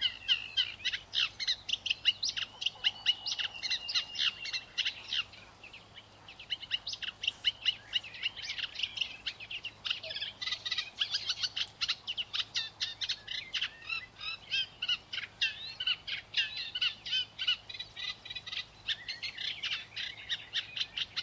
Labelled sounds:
Eurasian Reed Warbler (Acrocephalus scirpaceus)
- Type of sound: song